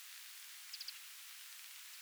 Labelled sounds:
Juniper Titmouse (Baeolophus ridgwayi)
- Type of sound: call
- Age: adult
- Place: Mount Byrant, Klamath County, Oregon, United States
- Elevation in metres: 1500
- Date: 2022-06-01 15:10